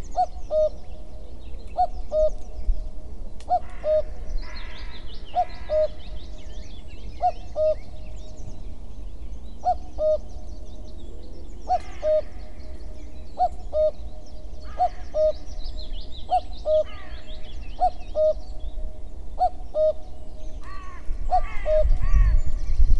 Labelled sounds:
Common Cuckoo (Cuculus canorus)
- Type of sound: song